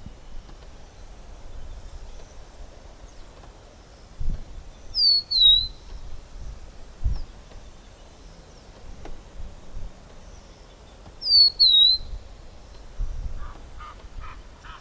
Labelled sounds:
Rufous-naped Lark (Mirafra africana)
- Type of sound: call